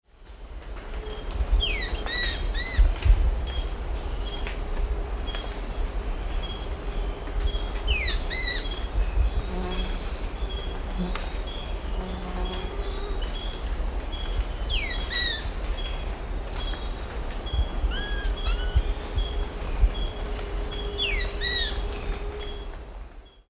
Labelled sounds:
White-flanked Antwren (Myrmotherula axillaris)
- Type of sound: call
- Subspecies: albigula
- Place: Esmeraldas: Playa de Oro, village and vicinity, Río Santiago, Ecuador
- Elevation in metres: 70
- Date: 1996-04-06